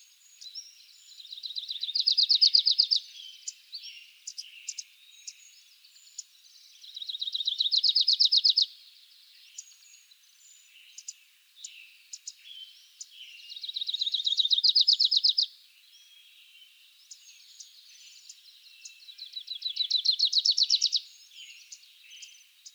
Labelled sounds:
Grace's Warbler (Setophaga graciae)